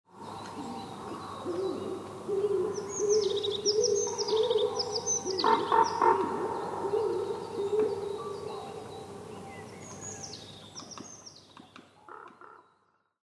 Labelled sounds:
Stock Dove (Columba oenas)
- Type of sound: song
- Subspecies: oenas
- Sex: male
- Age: adult
- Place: Gmina Augustów (near Augustów), augustowski, podlaskie, Poland
- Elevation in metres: 120
- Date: 2022-03-13 06:00